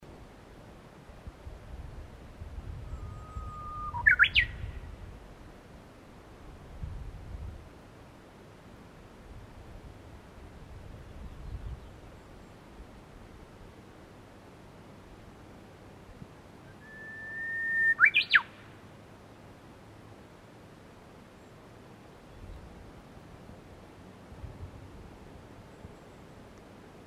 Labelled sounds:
Japanese Bush Warbler (Horornis diphone)
- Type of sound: song
- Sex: male
- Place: Kunashir Is., Sahalinskaya oblast', Russian Federation
- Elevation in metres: 80
- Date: 2013-07-19 11:30
- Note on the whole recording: Record not edited, Two fragments